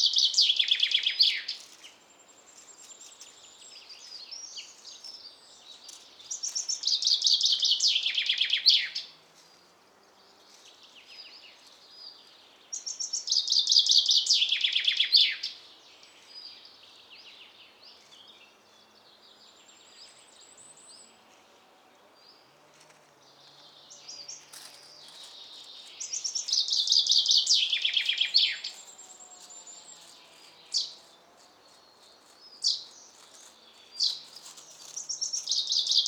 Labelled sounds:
Common Chaffinch (Fringilla coelebs)
- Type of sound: song